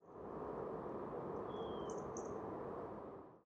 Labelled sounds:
Dunlin (Calidris alpina)
- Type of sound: nocturnal flight call
- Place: Vallès Oriental (near Parets del Vallès), Barcelona, Catalunya, Spain
- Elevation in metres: 110
- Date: 2020-11-30 05:12